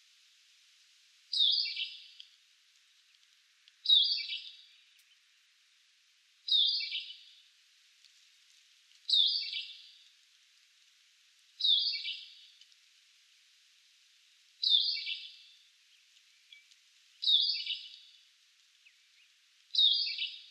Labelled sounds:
Sulphur-bellied Flycatcher (Myiodynastes luteiventris)
- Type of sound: dawn song